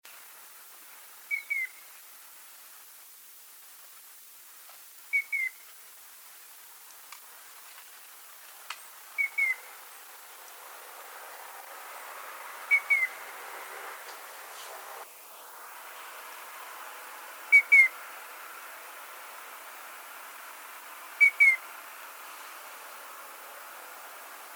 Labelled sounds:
Bolivian Antpitta (Grallaria cochabambae)
- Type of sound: song
- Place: Nor Yungas, La Paz Department, Bolivia
- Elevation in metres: 3200
- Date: 2001-09-17 13:00
- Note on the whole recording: Natural song from a bird in understory (unseen at time of recording, but seen well afterword with playback) of dense vegetation in temperate cloud forest